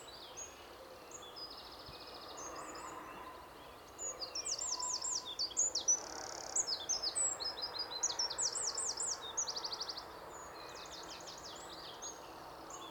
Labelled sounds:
Eurasian Wren (Troglodytes troglodytes)